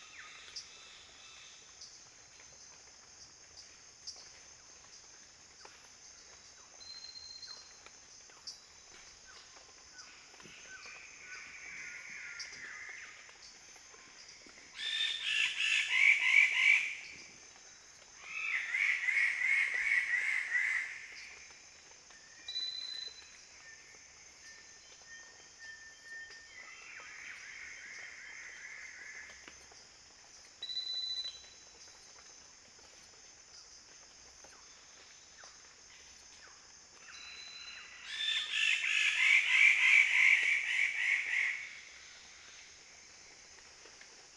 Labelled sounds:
Standardwing (Semioptera wallacii)
- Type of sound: song